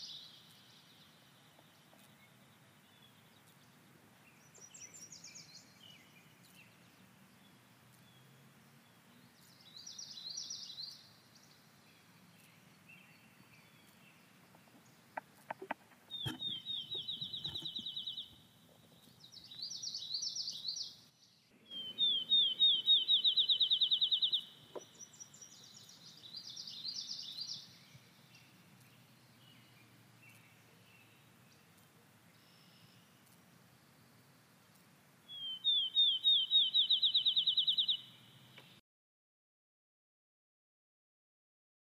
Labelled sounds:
Field Sparrow (Spizella pusilla)
- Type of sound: song